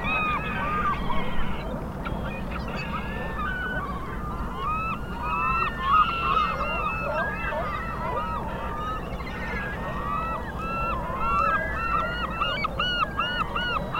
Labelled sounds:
Glaucous-winged Gull (Larus glaucescens)
- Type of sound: call